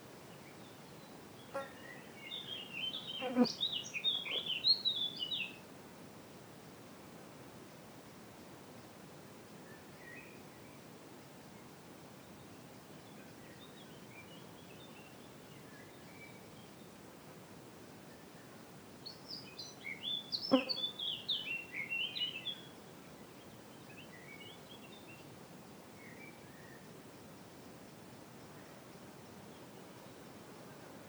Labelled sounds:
Eurasian Blackcap (Sylvia atricapilla)